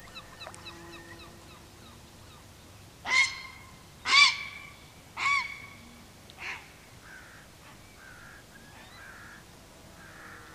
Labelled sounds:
Grey Heron (Ardea cinerea)
- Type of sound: nocturnal flight call, wingbeats
- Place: Ireland (near Ballyvoge), Cork, County Cork, Ireland
- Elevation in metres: 50
- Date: 2021-08-29 03:00